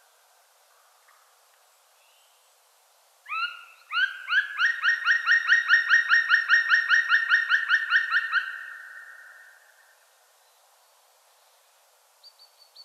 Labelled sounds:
Black Woodpecker (Dryocopus martius)
- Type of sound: call